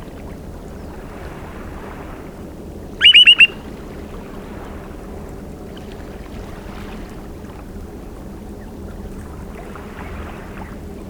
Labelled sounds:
Terek Sandpiper (Xenus cinereus)
- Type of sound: call